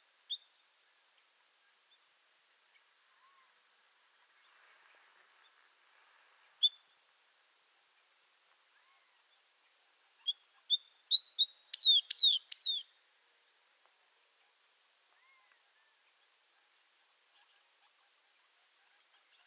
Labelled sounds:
Abert's Towhee (Melozone aberti)